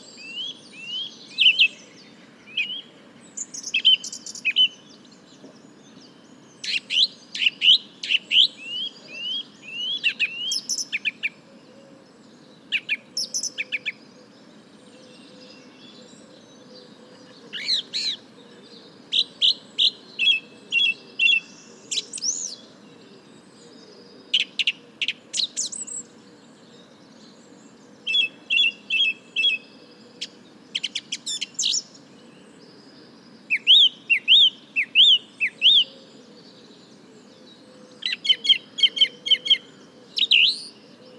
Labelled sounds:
Song Thrush (Turdus philomelos)
- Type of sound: song